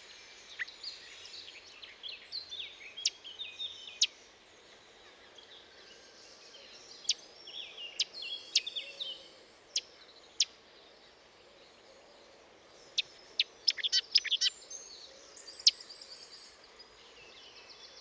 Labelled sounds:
Marsh Warbler (Acrocephalus palustris)
- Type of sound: song